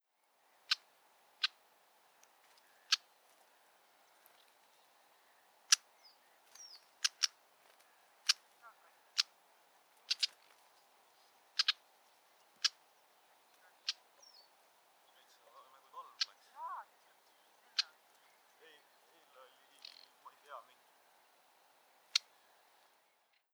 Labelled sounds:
Sedge Warbler (Acrocephalus schoenobaenus)
- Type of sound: call
- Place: Häädemeeste Parish, Pärnu County, Estonia
- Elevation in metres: 0
- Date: 2021-07-24 06:30